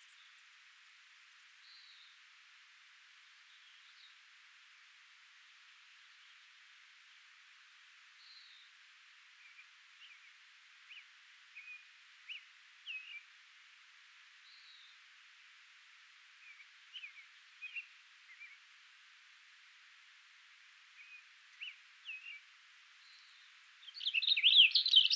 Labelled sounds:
Cassin's Finch (Haemorhous cassinii)
- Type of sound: song